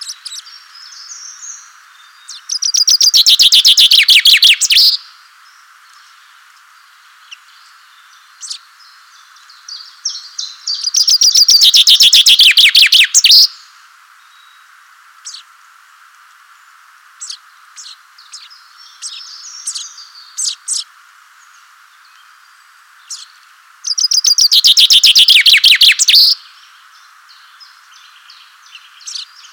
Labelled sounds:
Common Chaffinch (Fringilla coelebs)